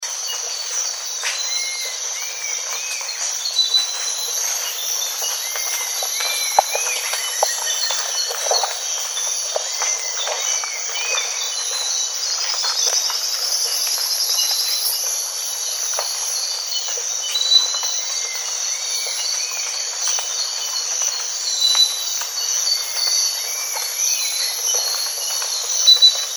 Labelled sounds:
Cinnamon Attila (Attila cinnamomeus)
- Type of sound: song
- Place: Sacha Lodge, Sucumbios, Ecuador
- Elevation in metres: 250
- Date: 2010-01-17 06:00
- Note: Natural dawn song from unseen bird in midstory of flooded forest along boardwalk